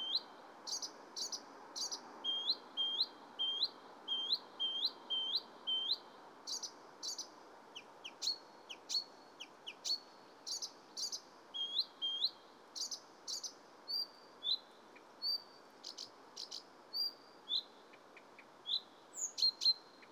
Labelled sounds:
Blyth's Reed Warbler (Acrocephalus dumetorum)
- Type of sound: song